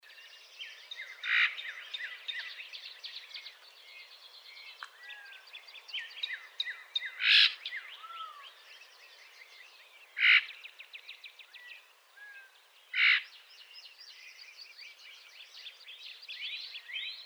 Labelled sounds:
Phainopepla (Phainopepla nitens)
- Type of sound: call
- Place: Portal, Arizona, United States
- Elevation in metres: 1400
- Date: 2015-06-01 05:01